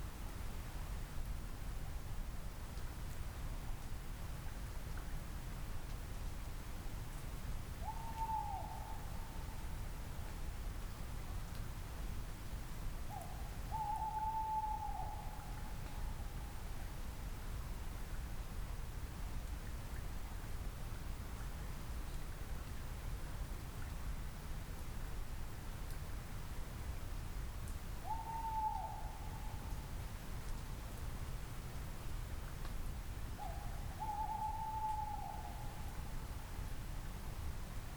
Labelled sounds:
Tawny Owl (Strix aluco)
- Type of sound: song